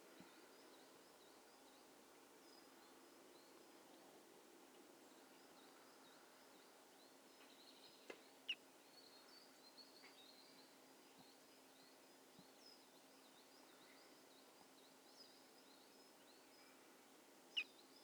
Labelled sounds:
Common Chaffinch (Fringilla coelebs)